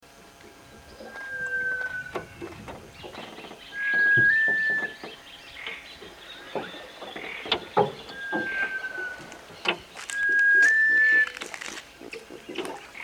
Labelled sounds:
Sunbittern (Eurypyga helias)
- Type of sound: song
- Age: adult
- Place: Poconé, Mato Grosso, Brazil
- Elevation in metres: 120
- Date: 2020-11-02 08:30